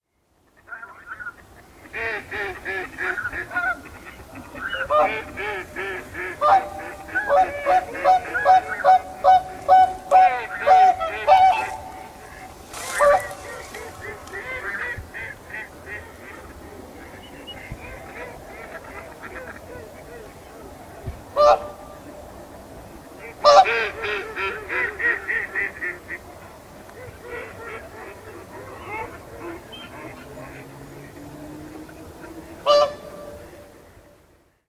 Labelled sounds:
Whooper Swan (Cygnus cygnus)
- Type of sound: call
- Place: Radziądz, trzebnicki, Lower Silesian Voivodeship, Poland
- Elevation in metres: 100
- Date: 2014-01-06 15:30
- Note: A lone bird calling a company